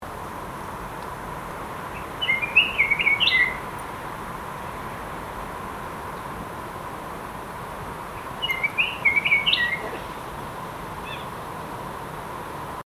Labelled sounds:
Scott's Oriole (Icterus parisorum)
- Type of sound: song
- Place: Cave Creek Canyon, Cochise County, Arizona, United States
- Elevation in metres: 1600
- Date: 2021-05-22 10:00